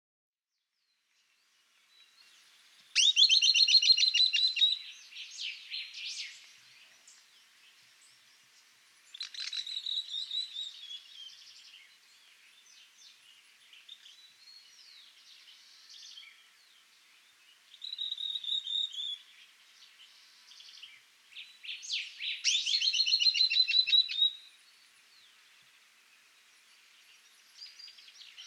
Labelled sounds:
Southern Beardless Tyrannulet (Camptostoma obsoletum)
- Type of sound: song
- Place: Potreros de Yala, Jujuy, Argentina
- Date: 2013-10-19 09:00